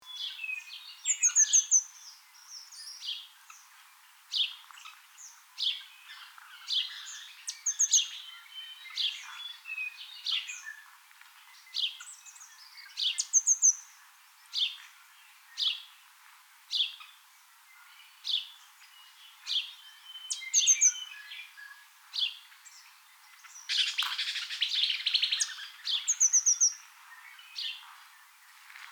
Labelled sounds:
American Yellow Warbler (Setophaga aestiva)
- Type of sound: song
- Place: Weld County, Colorado, United States
- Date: 2008-05-25 06:00
- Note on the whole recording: an atypical song type more similar to Blackpoll or Cape May Warblers than to the normal song of Yellow Warbler